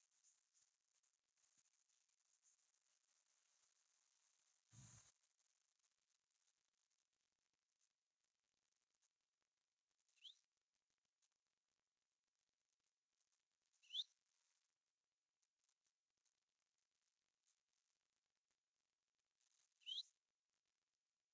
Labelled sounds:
Common Rosefinch (Carpodacus erythrinus)
- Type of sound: call